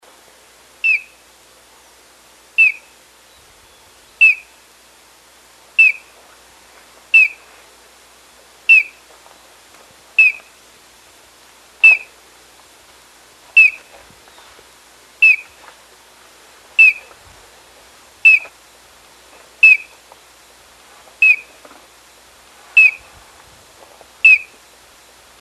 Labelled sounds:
Collared Crescentchest (Melanopareia torquata)
- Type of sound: song
- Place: Parque Nacional da Serra da Canastra, São Roque de Minas, Minas Gerais, Brazil
- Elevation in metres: 1400
- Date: 2002-09-29 6:50
- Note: DCB 422-6A